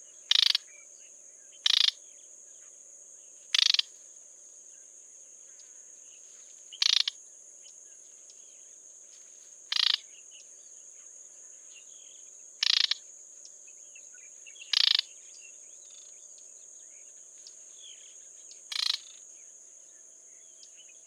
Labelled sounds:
Oriental Reed Warbler (Acrocephalus orientalis)
- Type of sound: call